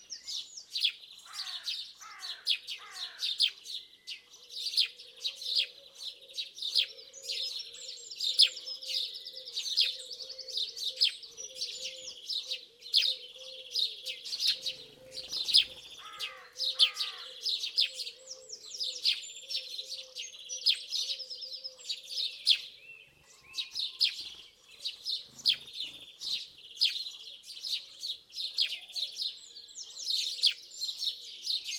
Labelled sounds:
Eurasian Tree Sparrow (Passer montanus)
- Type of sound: call